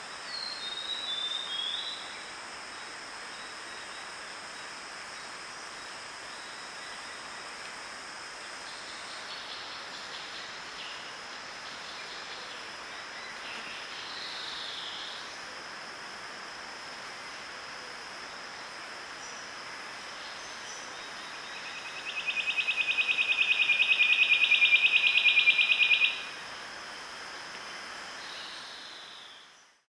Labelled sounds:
Ochre-collared Monarch (Arses insularis)